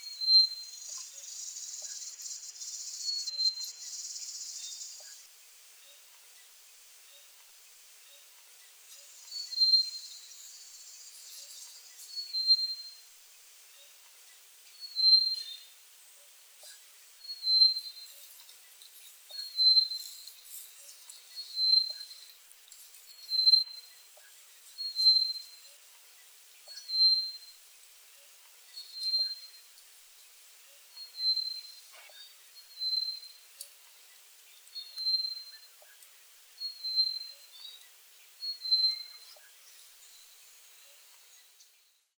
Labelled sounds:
Jameson's Wattle-eye (Platysteira jamesoni)
- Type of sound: song